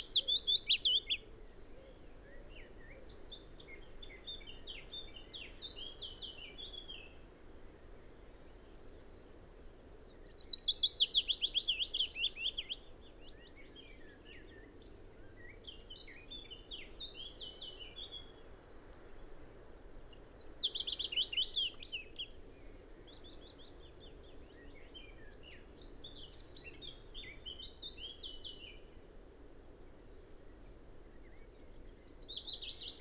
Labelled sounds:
Willow Warbler (Phylloscopus trochilus)
- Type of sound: song